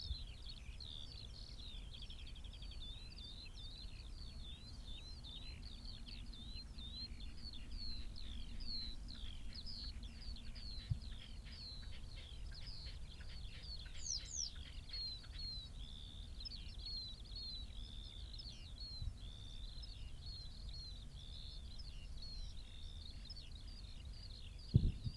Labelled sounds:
Red-legged Partridge (Alectoris rufa)
- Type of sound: call